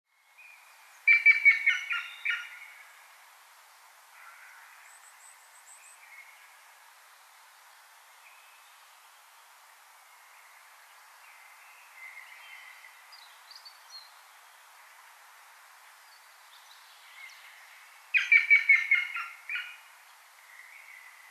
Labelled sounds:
Grey-headed Woodpecker (Picus canus)
- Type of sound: call, song
- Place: Madonas novads, Vidzeme, Latvia
- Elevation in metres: 100
- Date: 2017-04-26 10:26
- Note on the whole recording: Amplified. Recorded from webcam Lesser spotted eagle (Mazais erglis) 2, Madonas novads, Vidzeme, Latvia